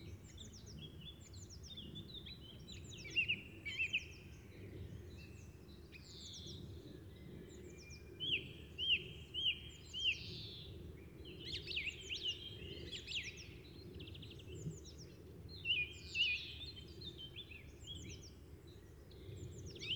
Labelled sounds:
Song Thrush (Turdus philomelos)
- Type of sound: song